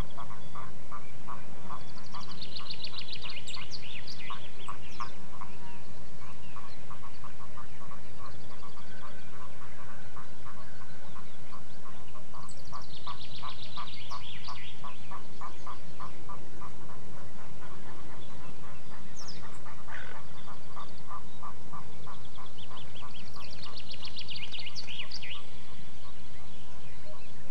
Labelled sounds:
Red-throated Loon (Gavia stellata)